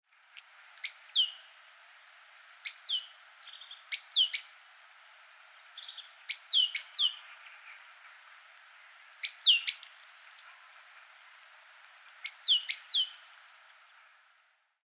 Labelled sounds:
Great Tit (Parus major)
- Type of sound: call
- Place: Gmina Lipowiec Kościelny (near Lewiczyn), Mława County, Masovian Voivodeship, Poland
- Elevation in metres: 160
- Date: 2014-03-04 10:30